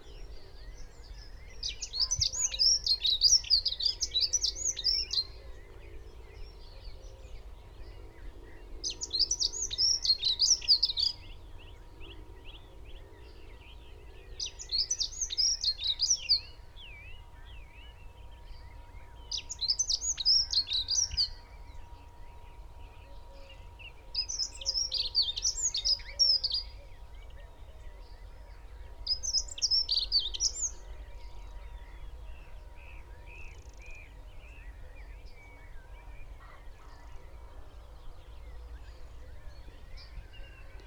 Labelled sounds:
Dunnock (Prunella modularis)
- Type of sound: song